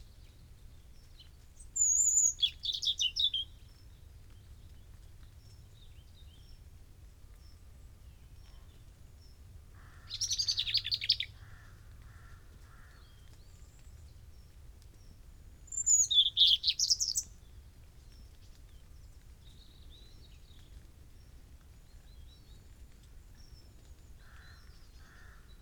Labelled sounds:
European Robin (Erithacus rubecula)
- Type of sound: song